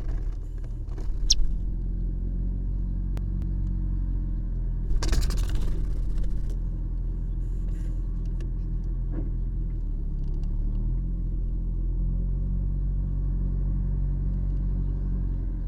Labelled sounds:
Mangrove Warbler (Setophaga petechia)
- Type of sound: call